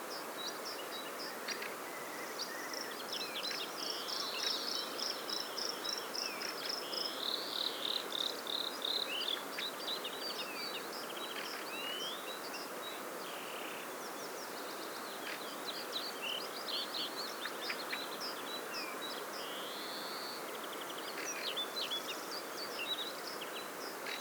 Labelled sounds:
Bluethroat (Luscinia svecica)
- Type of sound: song